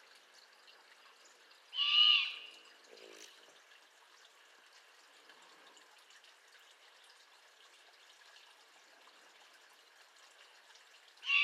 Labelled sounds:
Great Horned Owl (Bubo virginianus)
- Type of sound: begging call